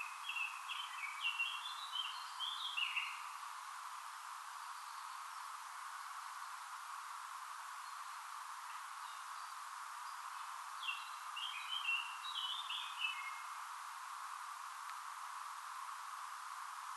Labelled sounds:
Eurasian Blackcap (Sylvia atricapilla)
- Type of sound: song